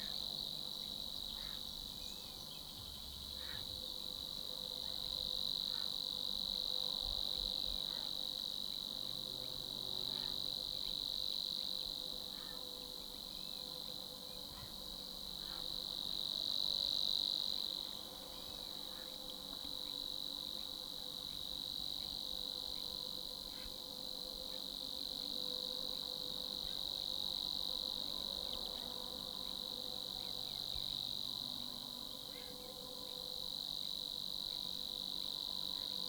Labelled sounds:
Savi's Warbler (Locustella luscinioides)
- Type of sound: song